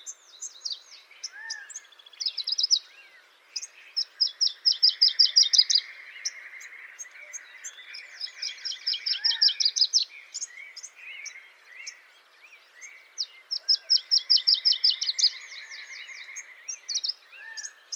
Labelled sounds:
Lucy's Warbler (Leiothlypis luciae)